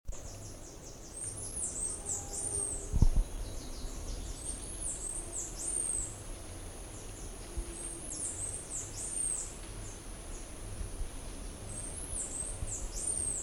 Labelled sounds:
Black-headed Brushfinch (Arremon atricapillus)